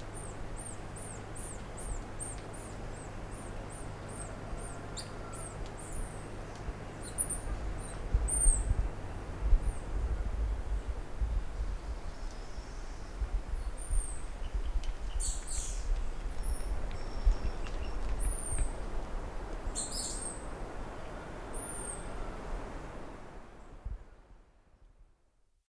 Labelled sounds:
Slaty-capped Flycatcher (Leptopogon superciliaris)
- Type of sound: song